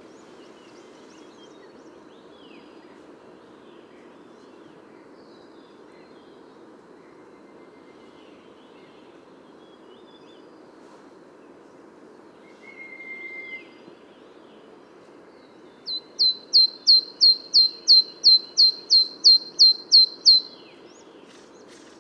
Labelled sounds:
Green-backed Tit (Parus monticolus)
- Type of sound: song